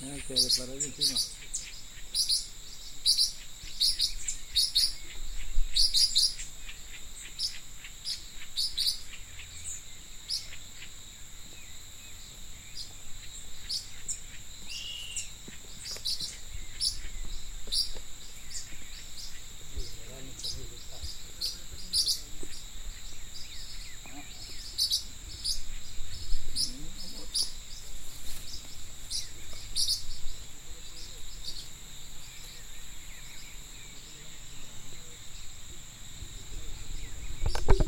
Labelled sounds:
Spectacled Parrotlet (Forpus conspicillatus)
- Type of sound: song